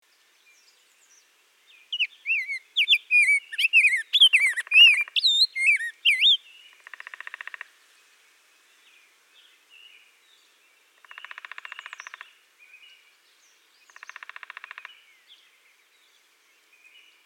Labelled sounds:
Rose-breasted Grosbeak (Pheucticus ludovicianus)
- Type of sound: song
- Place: Grey Cloud Dunes SNA, Washington, Minnesota, United States
- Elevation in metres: 220
- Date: 2013-05-25 9:16